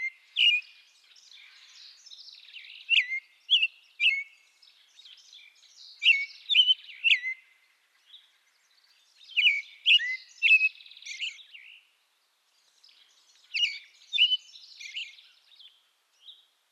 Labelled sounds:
American Robin (Turdus migratorius)
- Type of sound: song